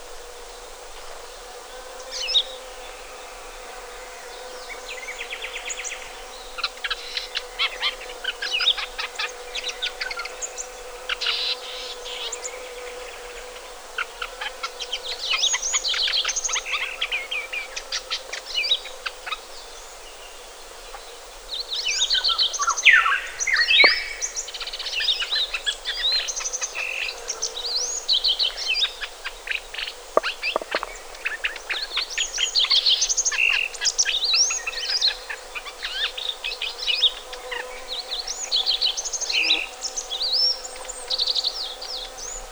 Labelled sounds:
African Reed Warbler (Acrocephalus baeticatus)
- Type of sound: song